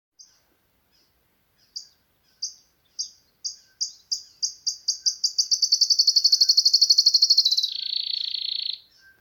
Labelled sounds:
Knysna Warbler (Bradypterus sylvaticus)
- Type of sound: song
- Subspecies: sylvaticus
- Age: adult
- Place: Grootvadersbosch, Western Cape, South Africa
- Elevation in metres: 460
- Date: 2021-12-11 06:20
- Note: A few 100m before the entrance of the NP Loudness normalised & noise reduced in audacity